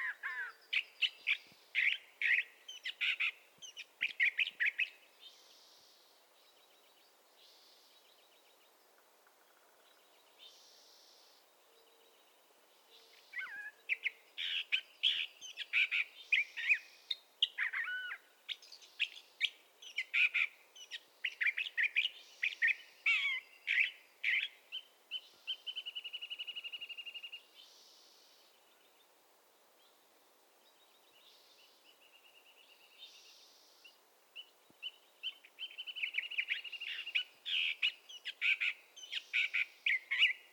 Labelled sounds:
California Thrasher (Toxostoma redivivum)
- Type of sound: song